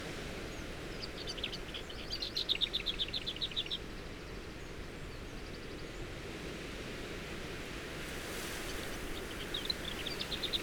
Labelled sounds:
Lesser Whitethroat (Curruca curruca)
- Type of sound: song
- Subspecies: curruca
- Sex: male
- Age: adult
- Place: Ryedale District (near Helperthorpe), North Yorkshire, England, United Kingdom
- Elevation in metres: 80
- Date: 2020-05-23 08:00